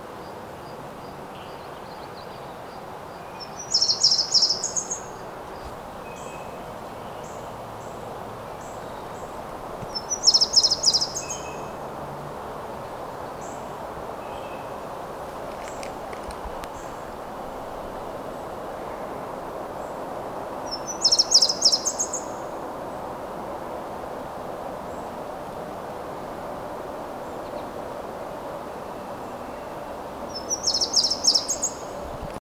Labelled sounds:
Indigo Bunting (Passerina cyanea)
- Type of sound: song
- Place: United States Cove Lake State Park, Caryville, Tenessee, United States
- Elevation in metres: 320
- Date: 2013-05-22 11:30